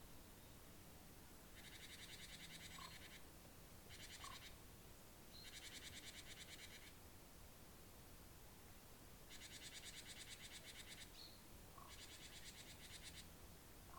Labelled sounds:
Great Tit (Parus major)
- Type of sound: alarm call
- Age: adult
- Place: Arrondissement de Châteaulin (near Saint-Goazec), Finistere, Brittany, France
- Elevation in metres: 260
- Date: 2023-02-04 11:01